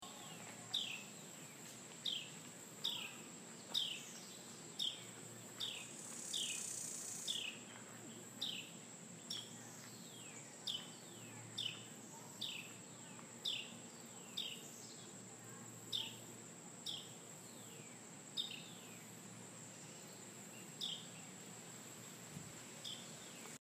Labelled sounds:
Carolina Wren (Thryothorus ludovicianus)
- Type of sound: call
- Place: Lake Accotink Park, Fairfax County, Virginia, United States
- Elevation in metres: 60
- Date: 2015-09-08 12:00